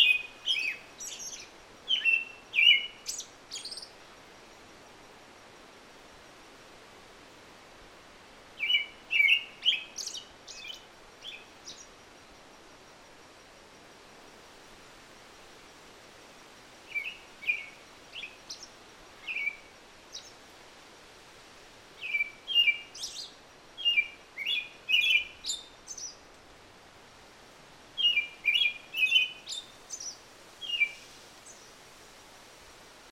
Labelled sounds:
American Robin (Turdus migratorius)
- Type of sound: song